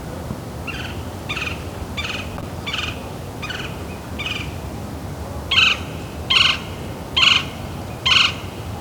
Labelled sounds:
Golden-fronted Woodpecker (Melanerpes aurifrons)
- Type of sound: song
- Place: Parque Estatal Cerro Punhuato, Mexico
- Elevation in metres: 2200
- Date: 2012-05-21 11:00